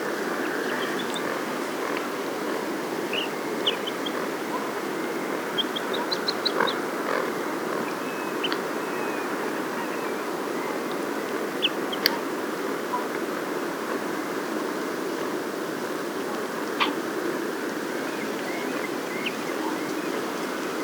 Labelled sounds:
Tufted Duck (Aythya fuligula)
- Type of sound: begging call, call, hatchling or nestling
- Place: Risvik, Tromsø, Troms og Finnmark, Norway
- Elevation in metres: 10
- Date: 2020-07-16 21:00